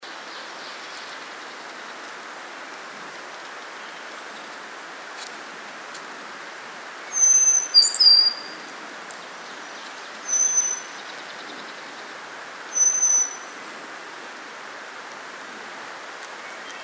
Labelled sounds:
Brown-headed Cowbird (Molothrus ater)
- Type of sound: song
- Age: adult
- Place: Harmony (near Panama), Chautauqua County, New York, United States
- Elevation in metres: 550
- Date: 2022-05-01 06:00
- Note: Normalized to -3 dB, High pass Filter used@250 hZ